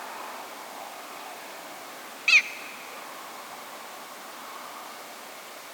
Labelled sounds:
Little Bittern (Ixobrychus minutus)
- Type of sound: nocturnal flight call
- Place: Montmorillon, Vienne, Nouvelle-Aquitaine, France
- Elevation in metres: 100
- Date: 2020-08-25 05:56